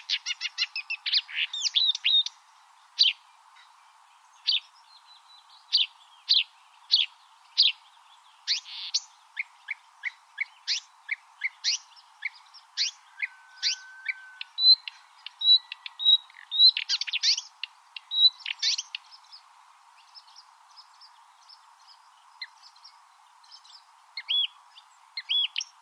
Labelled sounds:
Marsh Warbler (Acrocephalus palustris)
- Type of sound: song